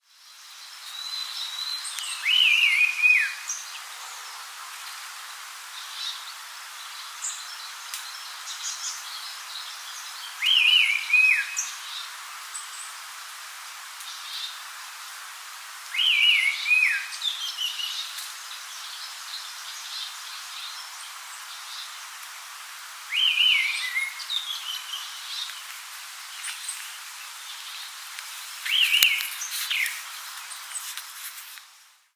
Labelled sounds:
Abyssinian Ground Thrush (Geokichla piaggiae)
- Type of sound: song
- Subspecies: kilimensis
- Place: Kijabe (forest remnant), Kenya
- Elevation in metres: 2600
- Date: 2017-08-20 15:41
- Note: Short recording played from App. One bird responded with this song, changing to another (XC383865) a few minutes later. Recorded using iPhone 5s, amplified and noise reduction applied using Audacity